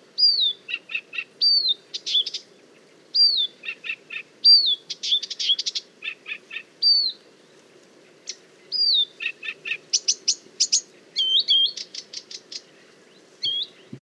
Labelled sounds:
Blyth's Reed Warbler (Acrocephalus dumetorum)
- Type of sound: song